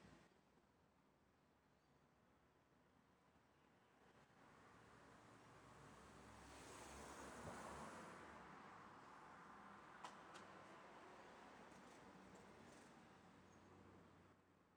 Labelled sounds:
Common Myna (Acridotheres tristis)
- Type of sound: song